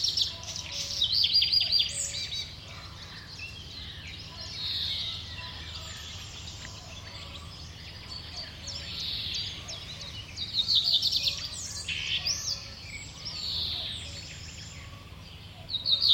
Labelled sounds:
Common Redstart (Phoenicurus phoenicurus)
- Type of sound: song